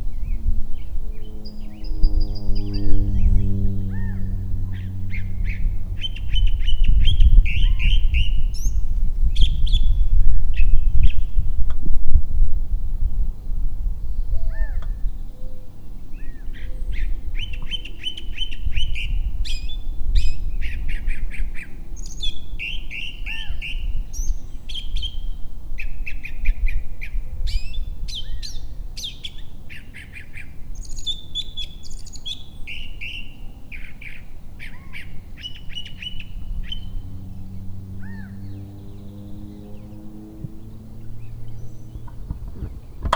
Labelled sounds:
California Thrasher (Toxostoma redivivum)
- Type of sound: song